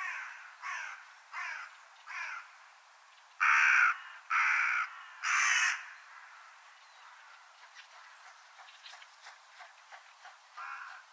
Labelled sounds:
Hooded Crow (Corvus cornix)
- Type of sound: call